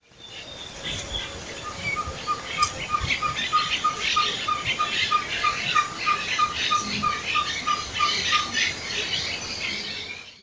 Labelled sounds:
Ferruginous Pygmy Owl (Glaucidium brasilianum)
- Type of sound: song
- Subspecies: brasilianum
- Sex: male
- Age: adult
- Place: Rincón Ombú chico, departamento Ituzaingó, Corrientes, Argentina
- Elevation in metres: 100
- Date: 2019-09-07 16:32
- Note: Individuo vocalizando a baja altura, a la luz del día, en parquizado, a diez metros de un poste, donde se encontraba un hueco (nido abandonado de Colaptes melanochloros), posiblemente anunciando sitio de nidificación